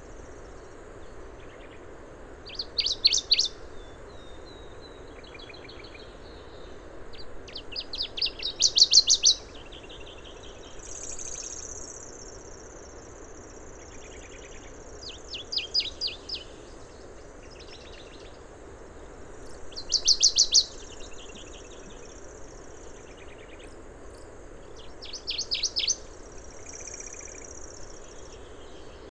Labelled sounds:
Dusky Warbler (Phylloscopus fuscatus)
- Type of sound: song